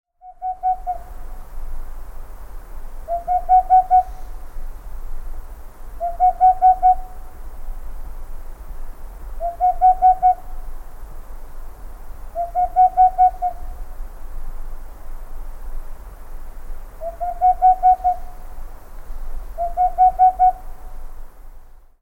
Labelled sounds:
Boreal Owl (Aegolius funereus)
- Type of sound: song
- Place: Val-de-Charmey, Greyerzbezirk, Freiburg, Switzerland
- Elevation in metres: 1400
- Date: 2017-02-26 20:30